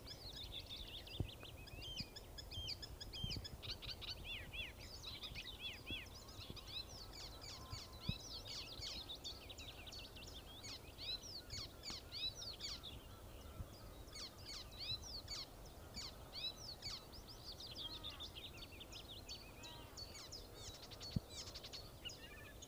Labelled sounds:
Marsh Warbler (Acrocephalus palustris)
- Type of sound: song